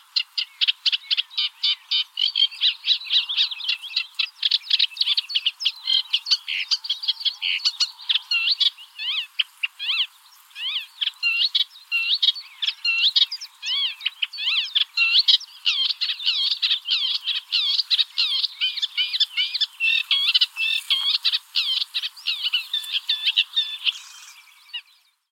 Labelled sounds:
Eurasian Reed Warbler (Acrocephalus scirpaceus)
- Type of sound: song